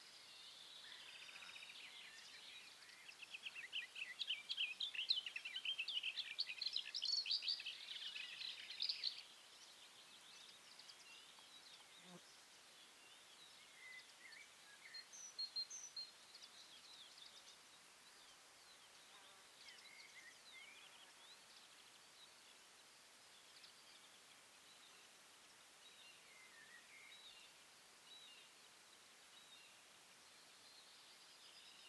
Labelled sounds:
Booted Warbler (Iduna caligata)
- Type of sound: song
- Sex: male
- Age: adult
- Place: Södra lundspetsen, Ottenby, Öland, Sweden
- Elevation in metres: 0
- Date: 2021-06-08 11:30